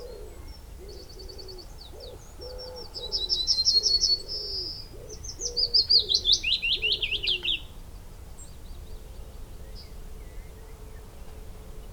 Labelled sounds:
Willow Warbler (Phylloscopus trochilus)
- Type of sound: song